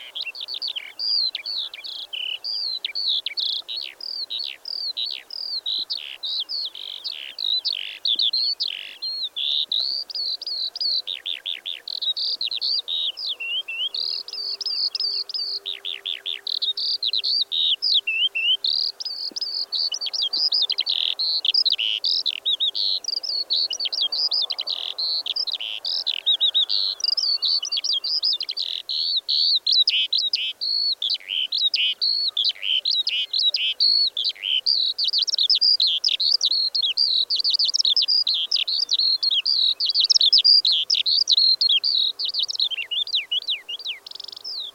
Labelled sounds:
Eurasian Skylark (Alauda arvensis)
- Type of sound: song